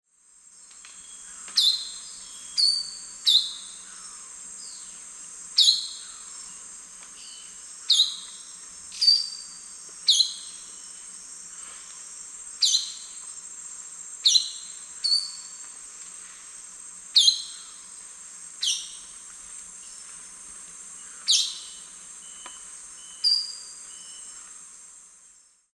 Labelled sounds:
Plain-brown Woodcreeper (Dendrocincla fuliginosa)
- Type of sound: call
- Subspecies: ridgwayi
- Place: Esmeraldas: Cooperativa Nueva Aurora', Río Guadero, Ecuador
- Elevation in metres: 235
- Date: 2001-04-22